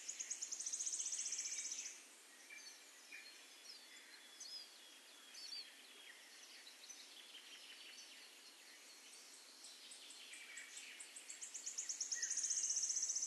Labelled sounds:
Greater Spotted Eagle (Clanga clanga)
- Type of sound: call